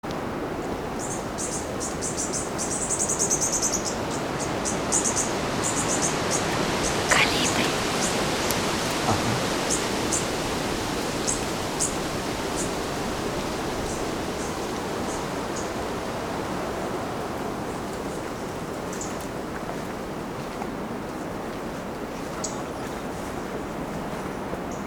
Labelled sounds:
Stripe-tailed Hummingbird (Eupherusa eximia)
- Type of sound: call
- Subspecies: egregia
- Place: Reserva Curi-cancha, Costa Rica
- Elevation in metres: 1400
- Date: 2017-01-15 08:30